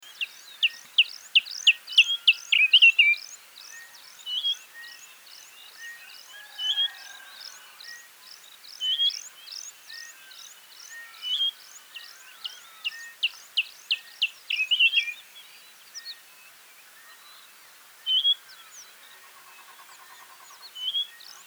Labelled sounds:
Moustached Grass Warbler (Melocichla mentalis)
- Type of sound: song
- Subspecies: orientalis
- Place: Arusha National Park, misc area, Arusha Region, Tanzania
- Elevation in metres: 1400
- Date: 2017-11-10 12:32
- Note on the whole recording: [many thanks to James Bradley for assisting with identification]